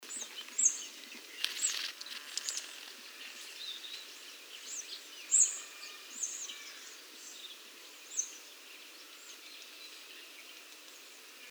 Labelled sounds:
Hawfinch (Coccothraustes coccothraustes)
- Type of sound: call, flight call
- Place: Riera de Pierola, L'Anoia, Catalunya, Spain
- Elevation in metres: 320
- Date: 2017-11-03 13:30